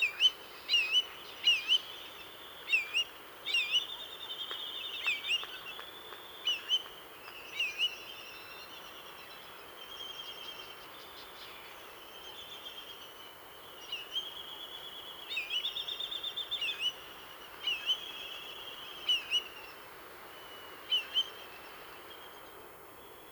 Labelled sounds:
Bristle-thighed Curlew (Numenius tahitiensis)
- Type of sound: call